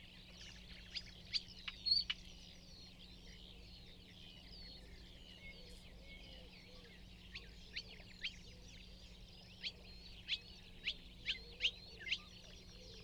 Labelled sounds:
Marsh Warbler (Acrocephalus palustris)
- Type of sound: song